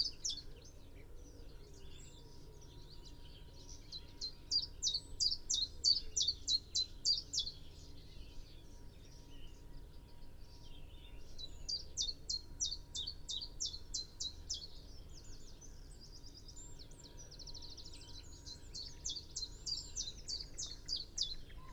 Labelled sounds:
Common Chiffchaff (Phylloscopus collybita)
- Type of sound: song